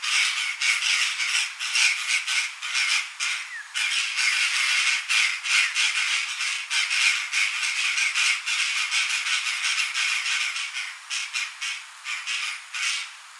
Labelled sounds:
Purplish Jay (Cyanocorax cyanomelas)
- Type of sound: call
- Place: Jardin Botanico Santa Cruz, Bolivia
- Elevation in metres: 400
- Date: 2015-05-02 09:00